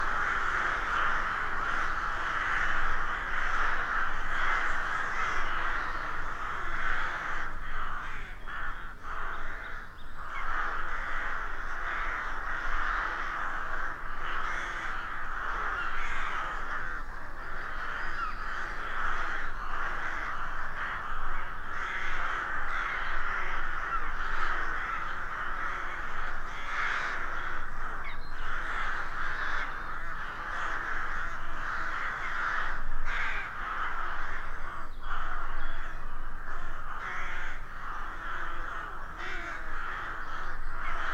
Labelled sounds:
Rook (Corvus frugilegus)
- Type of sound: call
- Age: adult
- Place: Arrondissement d'Abbeville (near Coulonvillers), Somme, Hauts-de-France, France
- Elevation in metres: 70
- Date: 2021-03-09 18:55